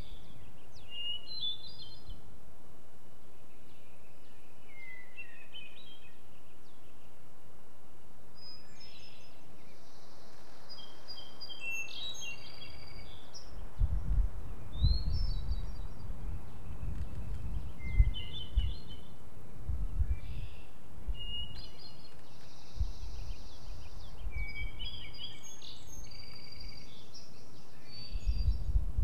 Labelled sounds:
Hermit Thrush (Catharus guttatus)
- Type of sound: song